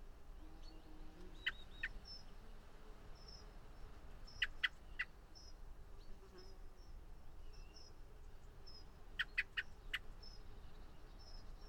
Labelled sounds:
Common Blackbird (Turdus merula)
- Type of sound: call